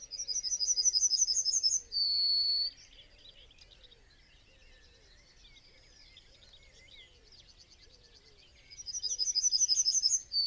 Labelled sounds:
Yellowhammer (Emberiza citrinella)